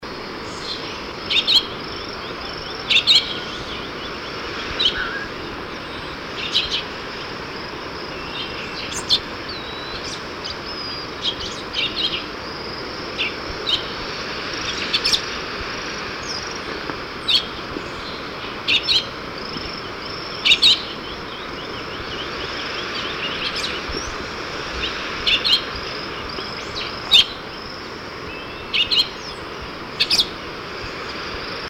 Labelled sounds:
Lemon-rumped Tanager (Ramphocelus icteronotus)
- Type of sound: dawn song
- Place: Esmeraldas: 7 km WNW Lita, Ecuador
- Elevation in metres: 725
- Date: 1992-08-20